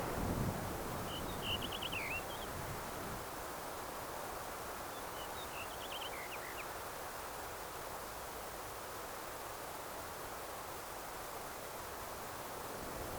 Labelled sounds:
Common Rock Thrush (Monticola saxatilis)
- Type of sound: song
- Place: Arrondissement de Carpentras (near Bédoin), Vaucluse, Provence-Alpes-Côte d'Azur, France
- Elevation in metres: 1800
- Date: 2022-05-06 07:30